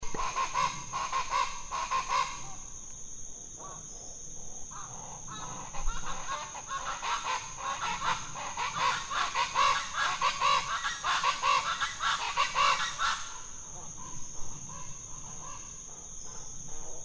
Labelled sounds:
Chestnut-winged Chachalaca (Ortalis garrula)
- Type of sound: call, song
- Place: Puerto Libertador, Córdoba, Colombia
- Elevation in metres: 80
- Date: 2017-09-07 08:30